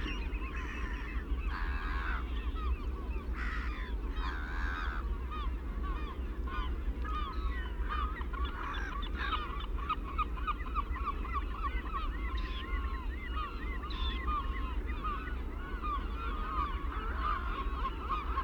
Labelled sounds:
Black-headed Gull (Chroicocephalus ridibundus)